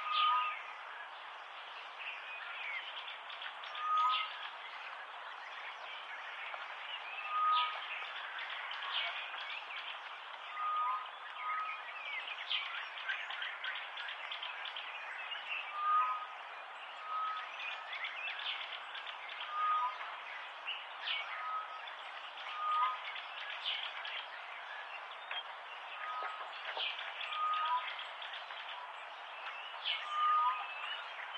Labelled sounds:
Tropical Boubou (Laniarius major)
- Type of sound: song